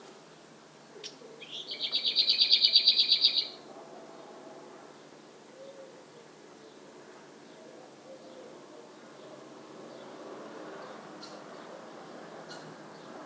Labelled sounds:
Lesser Whitethroat (Curruca curruca)
- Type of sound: call, song
- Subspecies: curruca
- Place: Knott End-on-Sea, Fylde, Lancashire, England, United Kingdom
- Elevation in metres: 0
- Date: 2017-04-22 10:21